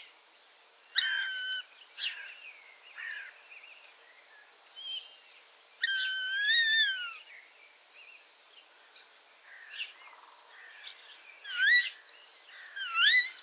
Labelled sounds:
Common Starling (Sturnus vulgaris)